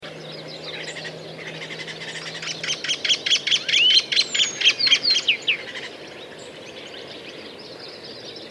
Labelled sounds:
Nuttall's Woodpecker (Dryobates nuttallii)
- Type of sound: call, drumming
- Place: Deer Creek Hills, Sacramento County, California, United States
- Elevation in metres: 60
- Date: 2017-04-02 07:33
- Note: kweek calls, note strongly upslurred whistle from Lark Sparrow